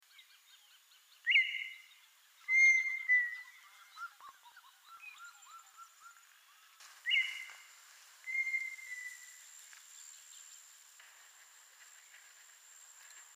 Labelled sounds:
Red-winged Tinamou (Rhynchotus rufescens)
- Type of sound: song
- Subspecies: rufescens
- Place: Lomas de Arena, Santa Cruz, Bolivia
- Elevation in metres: 400
- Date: 2021-11-26 06:20